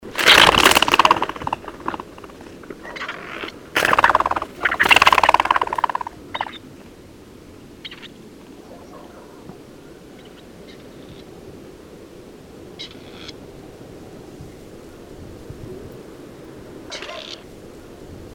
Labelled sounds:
Grey Partridge (Perdix perdix)
- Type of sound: call, flight call
- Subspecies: perdix
- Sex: female, male
- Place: Domaniewice, Łowicz County, Lodzkie, Poland
- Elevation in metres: 90
- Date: 2013-03-23 15:00